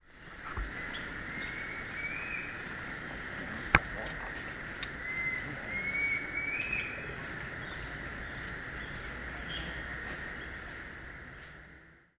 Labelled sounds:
Yellow-olive Flatbill (Tolmomyias sulphurescens)
- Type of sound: call
- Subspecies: cherriei
- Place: Peperpot plantation, Suriname
- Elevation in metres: 10
- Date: 2023-02-20 09:00